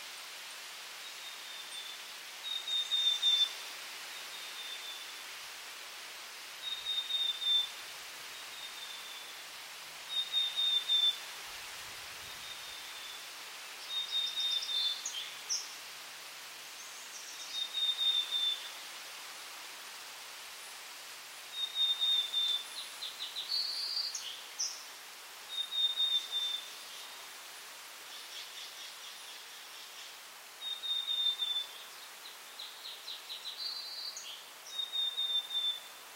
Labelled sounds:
Black-capped Chickadee (Poecile atricapillus)
- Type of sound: song